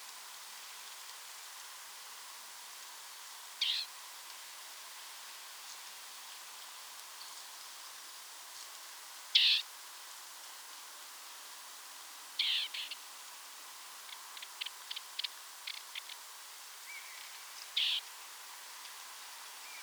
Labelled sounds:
Dartford Warbler (Curruca undata)